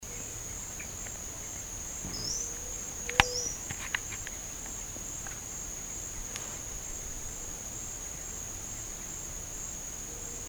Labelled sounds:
Ochre-lored Flatbill (Tolmomyias flaviventris)
- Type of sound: call
- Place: Coloso, Sucre, Montes de Maria, Colombia
- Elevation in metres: 300
- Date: 2011-08-08 08:00